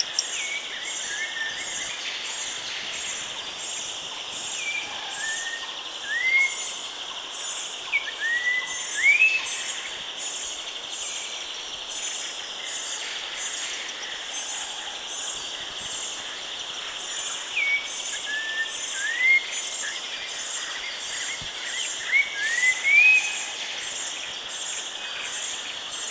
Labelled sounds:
Tanzanian Illadopsis (Illadopsis distans)